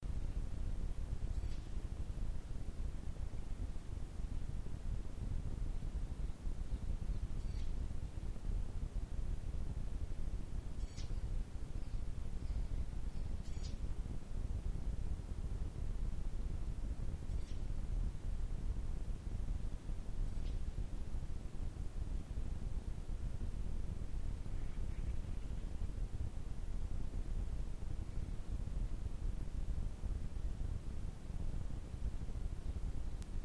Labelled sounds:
Grey-backed Camaroptera (Camaroptera brevicaudata)
- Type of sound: call
- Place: Lake Victoria Serena Resort, Kyadondo, Mpigi, Central Region, Uganda
- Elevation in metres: 1200
- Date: 2014-06-17 10:00